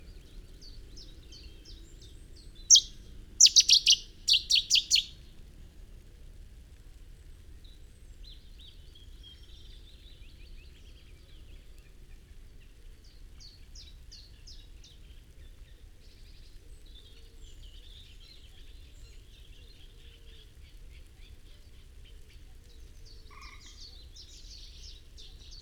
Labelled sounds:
Cetti's Warbler (Cettia cetti)
- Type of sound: song
- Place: Mendip District, Somerset, England, United Kingdom
- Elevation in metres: 0
- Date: 2017-05-13 07:47
- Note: Cetti's warbler song ... not filtered ... parabolic ... background noise